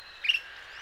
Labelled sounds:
Nutting's Flycatcher (Myiarchus nuttingi)
- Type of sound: call
- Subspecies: inquietus
- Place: Mazunte, Santa María Tonameca, Oaxaca, Mexico
- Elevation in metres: 30
- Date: 2020-12-16 08:00